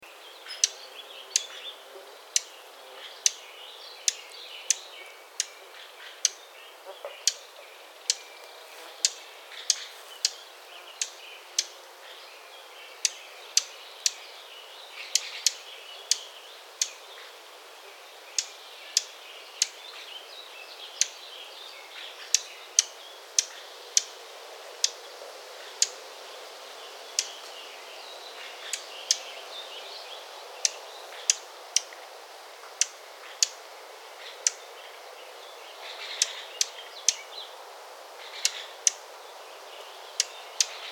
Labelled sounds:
Dark-eyed Junco (Junco hyemalis)
- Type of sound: call
- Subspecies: caniceps
- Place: Routt County, Colorado, United States
- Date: 2007-06-19 19:20